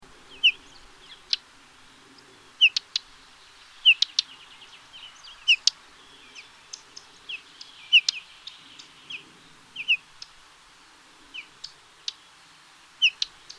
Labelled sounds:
Whinchat (Saxicola rubetra)
- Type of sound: alarm male
- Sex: male
- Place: Kotliny, Poland
- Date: 2012-06-13 08:15